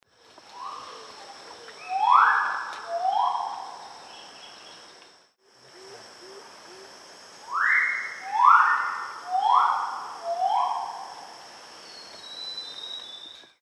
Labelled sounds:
Magnificent Riflebird (Ptiloris magnificus)
- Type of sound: song
- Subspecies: magnificus
- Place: Nena River, West Sepik Province, Papua New Guinea
- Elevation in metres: 300
- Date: 2010-02-07 11:10